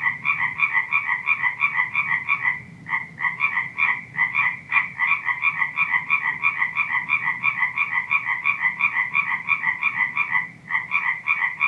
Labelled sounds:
Hyla intermedia
- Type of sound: advertisement call